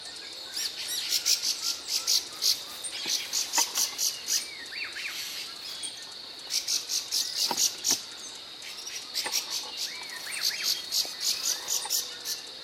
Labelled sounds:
Pale-breasted Thrush (Turdus leucomelas)
- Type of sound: alarm call
- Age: adult
- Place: Caturaí-Goiás Rio dos peixes, Brazil
- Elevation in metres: 700
- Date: 2023-05-07 7:31
- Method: in the hand